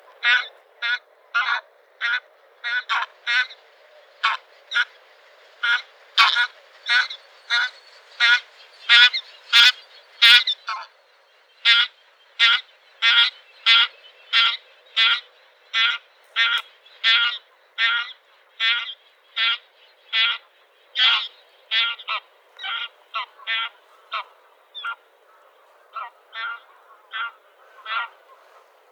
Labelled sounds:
Greylag Goose (Anser anser)
- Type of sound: flight call
- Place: Castiglione della Pescaia, Provincia di Grosseto, Toscana, Italy
- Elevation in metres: 0
- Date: 2012-01-17 07:30